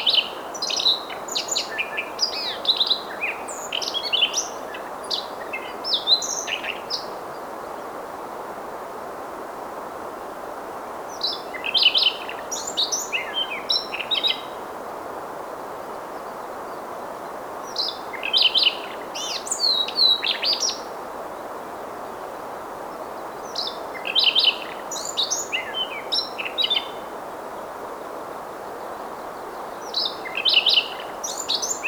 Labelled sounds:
Siberian Rubythroat (Calliope calliope)
- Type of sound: song